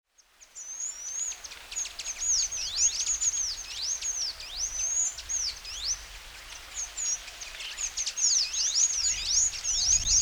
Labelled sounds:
Small Minivet (Pericrocotus cinnamomeus)
- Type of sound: song
- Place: Tmat Boey, Preah Vihear Province, Cambodia
- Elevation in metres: 100